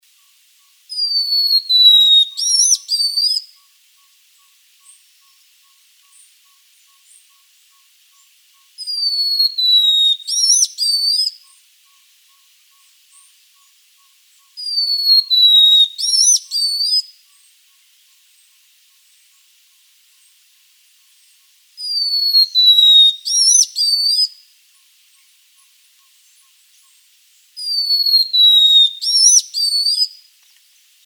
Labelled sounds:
Buff-breasted Mountain Tanager (Dubusia taeniata)
- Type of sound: song
- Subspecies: taeniata
- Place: RNA Loro Orejiamarillo, Jardín, Antioquia, Colombia
- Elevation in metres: 2900
- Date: 2013-03-26